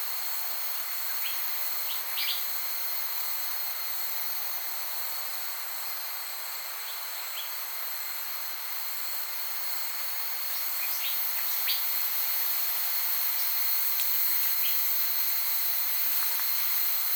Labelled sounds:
Melanesian Whistler (Pachycephala chlorura)
- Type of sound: song